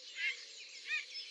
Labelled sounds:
Eurasian Reed Warbler (Acrocephalus scirpaceus)
- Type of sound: call, interaction calls, nasal call
- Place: Gif-sur-Yvette, Essonne, Île-de-France, France
- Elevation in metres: 70
- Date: 2020-06-20 05:00